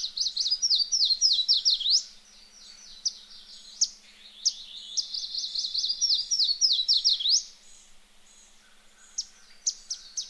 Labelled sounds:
Yellow-throated Warbler (Setophaga dominica)